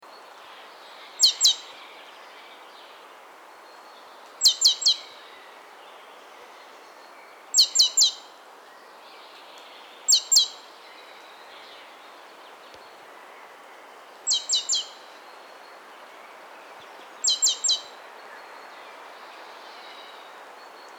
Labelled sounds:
Great Tit (Parus major)
- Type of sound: song
- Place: Dwingelderveld, Drenthe, Netherlands
- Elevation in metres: 5
- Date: 2009-03-27